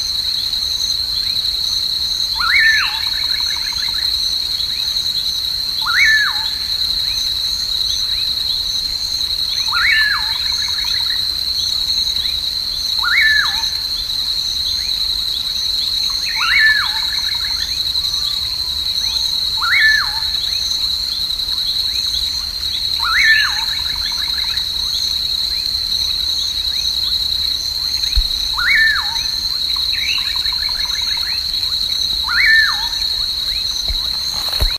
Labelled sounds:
Pauraque (Nyctidromus albicollis)
- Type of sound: song